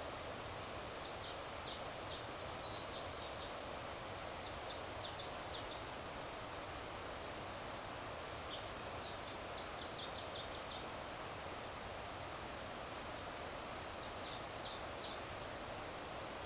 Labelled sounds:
Alström's Warbler (Phylloscopus soror)
- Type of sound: song